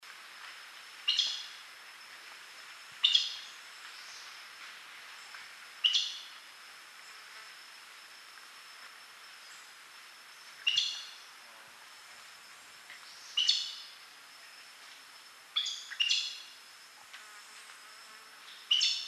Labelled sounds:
Black-necked Aracari (Pteroglossus aracari)
- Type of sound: call
- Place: Estação Ecológica de Murici, Murici, Alagoas, Brazil
- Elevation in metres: 580
- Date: 2003-09-24 8:10
- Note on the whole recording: DCB 455-12